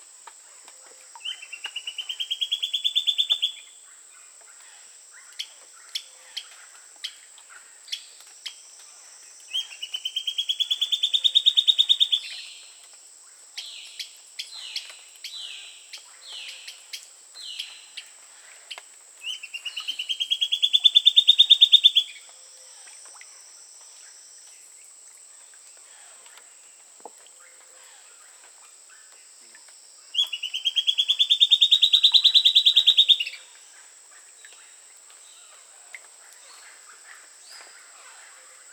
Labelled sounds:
Silvered Antbird (Sclateria naevia)
- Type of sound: song
- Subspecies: argentata
- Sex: male
- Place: Sani Lodge, Sucumbíos, Ecuador
- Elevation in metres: 240
- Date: 2019-05-07 16:00